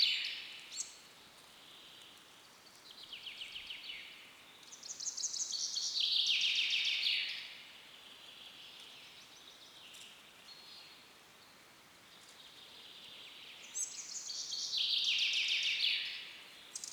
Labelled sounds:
Common Chaffinch (Fringilla coelebs)
- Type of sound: song